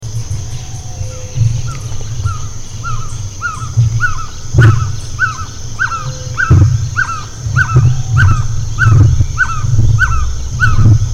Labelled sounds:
Amazonian Trogon (Trogon ramonianus)
- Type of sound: song
- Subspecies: crissalis
- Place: La Selva Lodge, Sucumbios/Napo, Ecuador
- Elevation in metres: 200
- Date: 2009-07-05